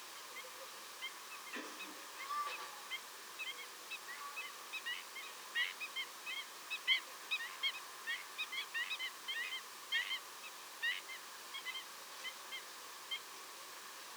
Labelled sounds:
Black-winged Stilt (Himantopus himantopus)
- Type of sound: nocturnal flight call
- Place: Premià de Mar, Spain
- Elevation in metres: 0
- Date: 2023-04-24 23:30